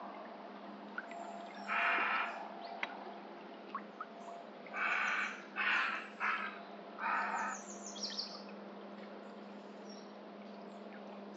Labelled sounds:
Little Egret (Egretta garzetta)
- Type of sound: call
- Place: Momas, Pyrénées-Atlantiques, Nouvelle-Aquitaine, France
- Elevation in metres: 150
- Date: 2014-10-06 10:00